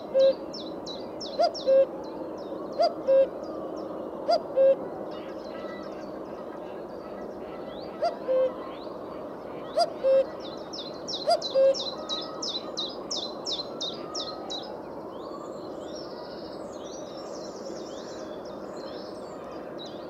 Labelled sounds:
Common Cuckoo (Cuculus canorus)
- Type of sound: song